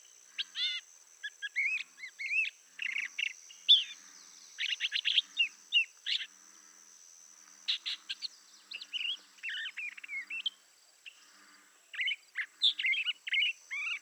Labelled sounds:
Crissal Thrasher (Toxostoma crissale)